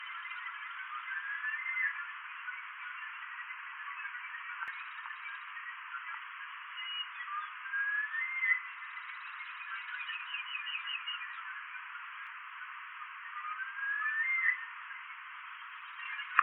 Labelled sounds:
Himalayan Snowcock (Tetraogallus himalayensis)
- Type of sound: song
- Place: Island Lake, Elko County, Nevada, United States
- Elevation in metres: 2900
- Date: 2015-07-04 05:30
- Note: Multiple high and low pass filters, and noise reductions. Amplified. Interval between vocalizations significantly shortened